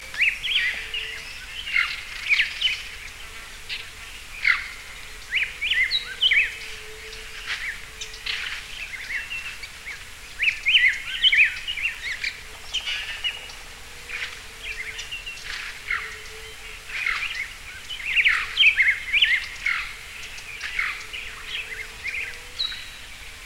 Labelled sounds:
Black-headed Grosbeak (Pheucticus melanocephalus)
- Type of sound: song
- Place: Panuco road, Sinaloa, Mexico
- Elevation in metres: 600
- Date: 2002-04-04 09:30
- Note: ID certainty 70%. (Archiv. tape 146 side A track 45 seq. A)